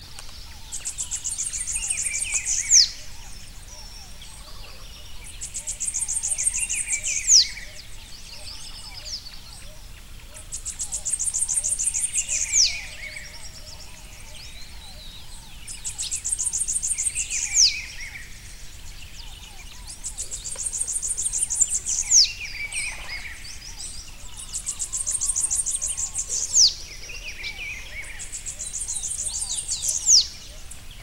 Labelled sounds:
Bananaquit (Coereba flaveola)
- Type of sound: song
- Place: West of Jeremoabo, Bahia, Brazil
- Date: 2004-01-25 06:30
- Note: ID certainty 100%. (Archiv. tape 301 side A track 34 seq. A)